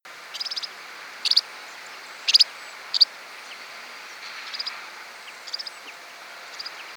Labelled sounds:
European Serin (Serinus serinus)
- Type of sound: flight call, trills
- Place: Lège-Cap-Ferret, Gironde, Nouvelle-Aquitaine, France
- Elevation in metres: 10
- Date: 2019-10-22 09:00